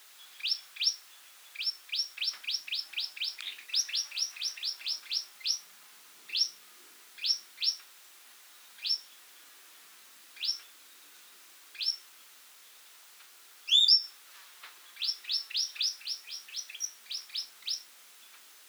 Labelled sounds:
Cordilleran Flycatcher (Empidonax occidentalis)
- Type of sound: alarm call, call
- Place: Walker Ranch, Boulder County, Colorado, United States
- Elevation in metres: 2200
- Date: 2016-06-16 10:32
- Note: An agitated-sounding Cordilleran Flycatcher by outbuildings (restroom, picnic shelter) at the Walker Ranch, Boulder County, Colorado. Mainly, it gives up-slurred notes in rapid succession, but note a single "position note" at ~14 sec. This is the same bird as in XC323422